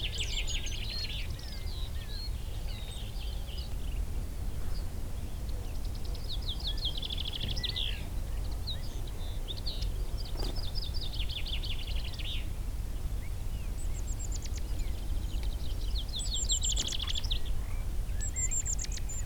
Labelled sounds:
Long-tailed Tit (Aegithalos caudatus)